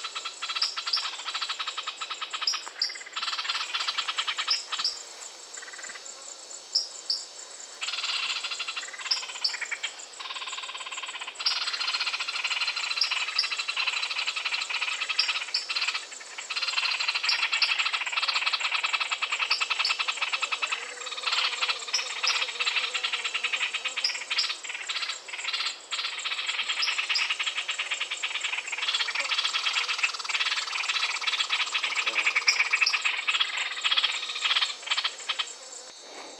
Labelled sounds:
Fischer's Greenbul (Phyllastrephus fischeri)
- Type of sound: call